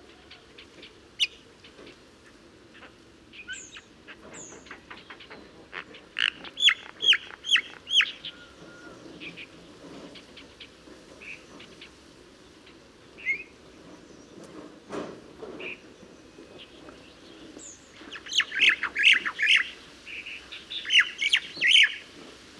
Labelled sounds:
Crested Myna (Acridotheres cristatellus)
- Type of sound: call